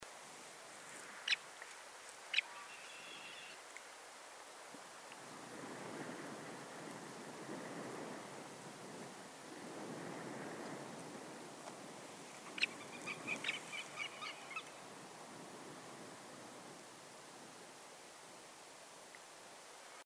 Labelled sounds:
White-bellied Cinclodes (Cinclodes palliatus)
- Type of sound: call
- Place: Huarochirí, Junín, Peru
- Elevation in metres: 4800
- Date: 2015-07-15 11:00
- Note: Calls from one of a pair (part of group that was in XC261365) as they foraged on peat bog